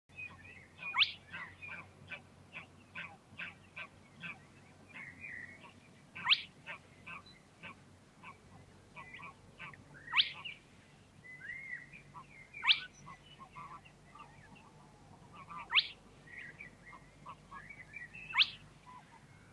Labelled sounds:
Spotted Crake (Porzana porzana)
- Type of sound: song
- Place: Oder-Spree (near Storkow (Mark)), Brandenburg, Germany
- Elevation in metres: 30
- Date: 2018-04-15 05:11